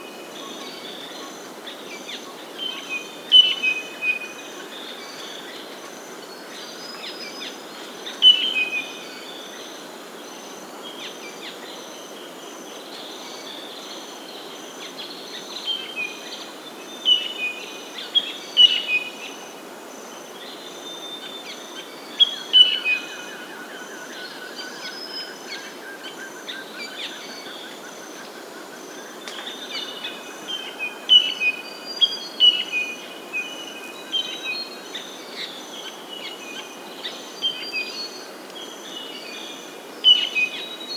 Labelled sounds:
Black Bulbul (Hypsipetes leucocephalus)
- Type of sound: song